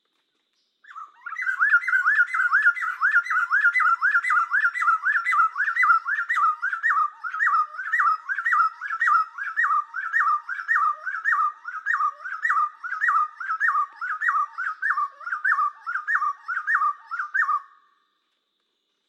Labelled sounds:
Gorgeted Wood Quail (Odontophorus strophium)
- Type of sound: song
- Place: Reinita Cielo Azul ProAves Reserve, Santander, Colombia
- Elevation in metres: 1400
- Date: 2016-12-24 06:30